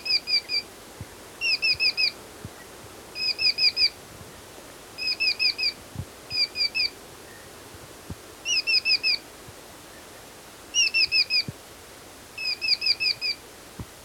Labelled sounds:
Paramillo Tapaculo (Scytalopus canus)
- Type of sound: call